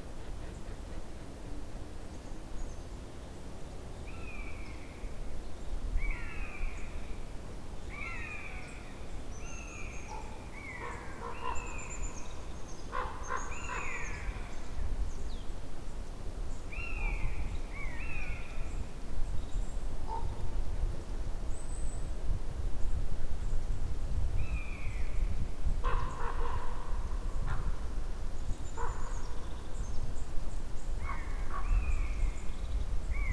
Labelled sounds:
Northern Raven (Corvus corax)